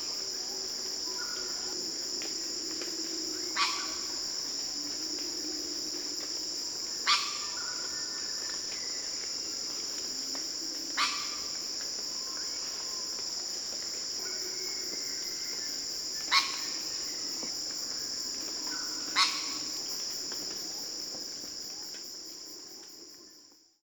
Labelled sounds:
Halmahera Paradise-crow (Lycocorax pyrrhopterus)
- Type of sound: call